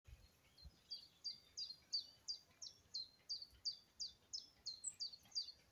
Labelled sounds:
Common Chiffchaff (Phylloscopus collybita)
- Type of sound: song
- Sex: male
- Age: adult
- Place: Arrondissement de Chartres (near Champhol), Eure-et-Loir, Centre-Val de Loire, France
- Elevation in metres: 120
- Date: 2021-04-22 18:42
- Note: Le pouillot est un petit oiseau très commun sur la plupart du territoire. Il peut être confondu avec ses cousins (surtout pouillot ibérique, fitis et siffleur) mais est très facilement reconnaissable à son chant unique (ce qui lui a valu son nom anglais "chiffchaff")